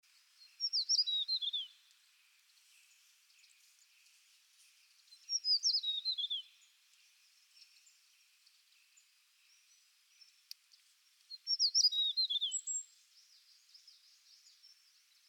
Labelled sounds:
Grey Bush Chat (Saxicola ferreus)
- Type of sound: song
- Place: Hubei Province Shen Nongjia NR, China
- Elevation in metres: 2000
- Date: 2021-05-17 06:00